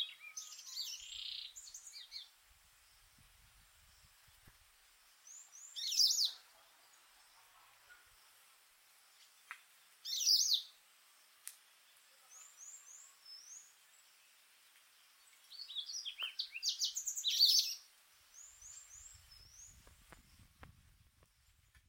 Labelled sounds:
Streaky Seedeater (Crithagra striolata)